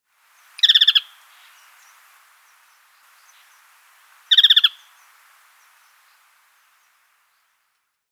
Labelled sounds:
Magellanic Tapaculo (Scytalopus magellanicus)
- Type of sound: call
- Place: PN Conguillio-Laguna Captren, IX Region, Chile
- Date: 2004-02-05